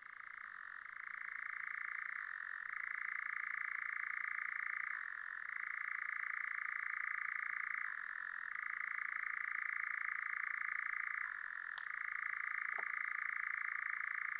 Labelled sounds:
European Nightjar (Caprimulgus europaeus)